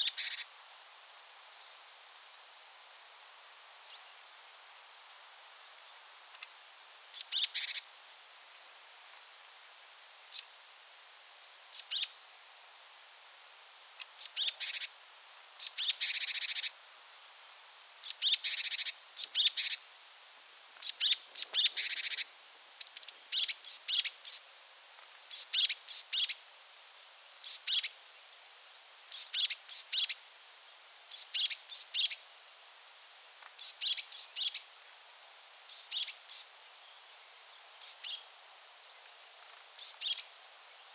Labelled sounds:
Japanese Tit (Parus minor)